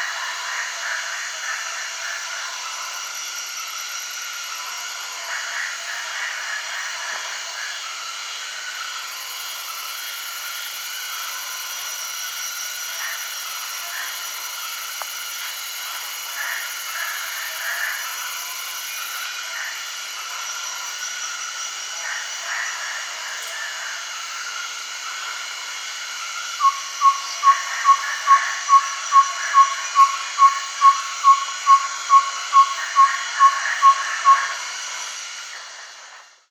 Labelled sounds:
Ferruginous Pygmy Owl (Glaucidium brasilianum)
- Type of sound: song